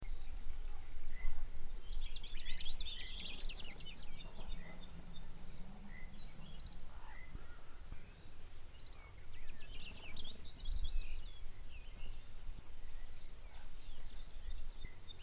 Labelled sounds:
Amethyst Sunbird (Chalcomitra amethystina)
- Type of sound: call, song
- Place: Eweni, Champagne Castle, Drakensberg, KwaZulu-Natal, South Africa
- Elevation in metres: 1500
- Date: 2015-11-21 06:30
- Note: A pair flying around at high speed in treetops, and perching for a few seconds before resuming their aerial chases. Both the high, single squeaks and the very fast 'spinning' call are from this species